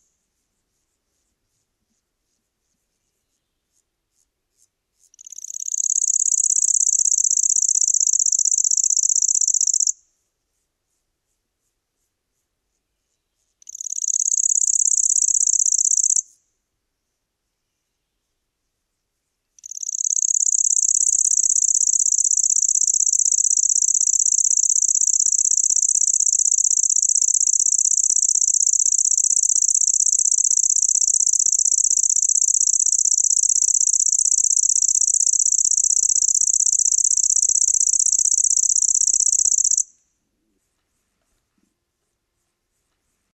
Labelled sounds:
Lanceolated Warbler (Locustella lanceolata)
- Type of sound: song